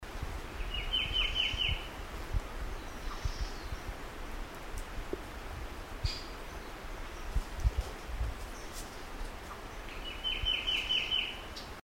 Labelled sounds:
Golden Vireo (Vireo hypochryseus)
- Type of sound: song
- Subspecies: hypochryseus
- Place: Laguna La Maria, Colima, Mexico
- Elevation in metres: 1300
- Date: 2015-08-09 13:00